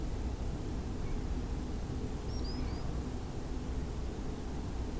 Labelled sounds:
Common Sandpiper (Actitis hypoleucos)
- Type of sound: call
- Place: Hobro, Mariagerfjord Municipality, North Denmark Region, Denmark
- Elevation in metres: 20
- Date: 2022-08-12 04:17